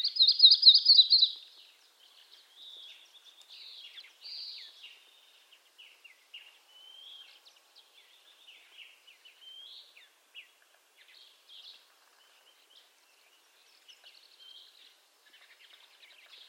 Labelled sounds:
Western Bluebird (Sialia mexicana)
- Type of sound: call